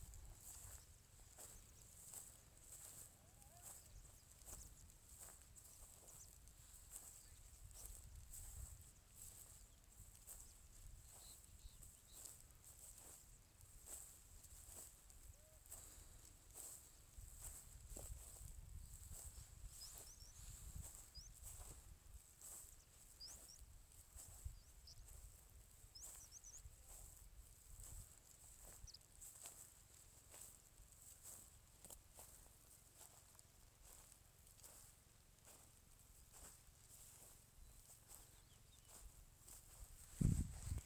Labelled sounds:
Horned Lark (Eremophila alpestris)